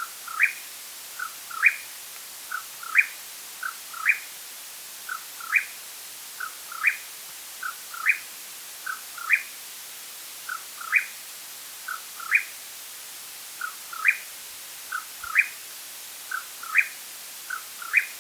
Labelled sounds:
Mexican Whip-poor-will (Antrostomus arizonae)
- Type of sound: song